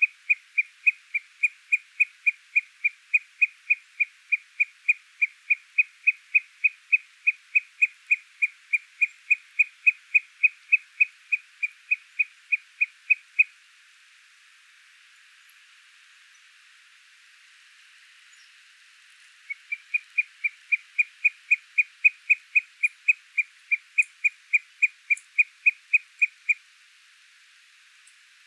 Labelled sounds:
Rufous-bellied Bush Tyrant (Myiotheretes fuscorufus)
- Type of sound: call